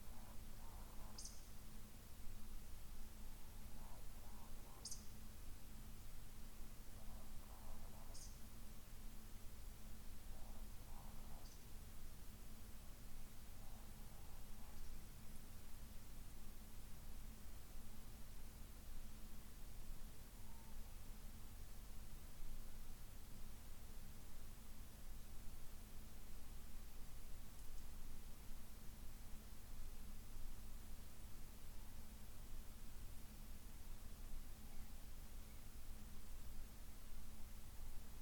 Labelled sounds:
Eurasian Woodcock (Scolopax rusticola)